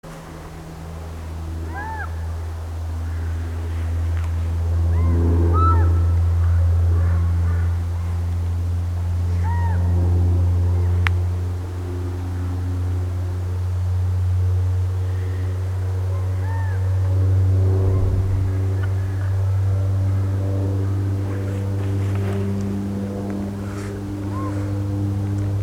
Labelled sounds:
Northern Raven (Corvus corax)
- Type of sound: begging call
- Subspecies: kamtschaticus
- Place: Khonuu, Momskiy Natsional'nyy Ulus, Respublika Sakha (Yakutiya), Russian Federation
- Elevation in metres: 200
- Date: 2021-07-22 09:30